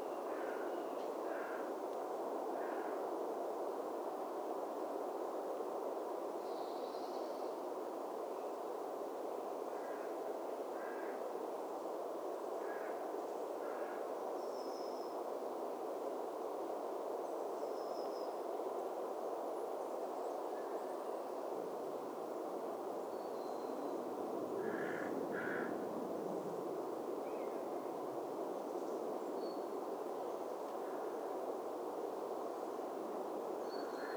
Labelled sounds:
Black Woodpecker (Dryocopus martius)